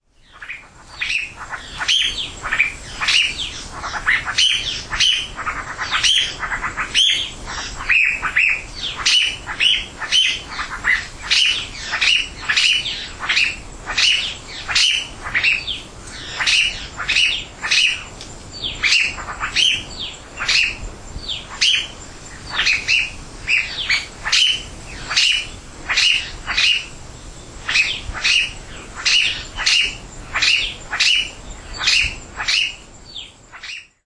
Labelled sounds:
Masked Laughingthrush (Pterorhinus perspicillatus)
- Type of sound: call
- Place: Mai Po, Yuen Long District, New Territories, Hong Kong SAR, China
- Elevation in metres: 0
- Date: 2013-08-04 14:30